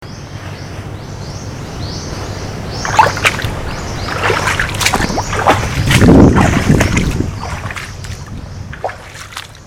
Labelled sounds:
Handsome Sunbird (Aethopyga bella)
- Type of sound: flight call
- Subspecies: minuta
- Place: Puerto Galera, Oriental Mindoro, MIMAROPA, Philippines
- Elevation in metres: 340
- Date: 2016-10-19 08:00